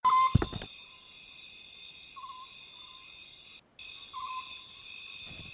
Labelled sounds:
African Scops Owl (Otus senegalensis)
- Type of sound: song
- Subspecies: senegalensis
- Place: Shai Hills Reserve, Ghana
- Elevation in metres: 30
- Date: 2021-11-13 21:00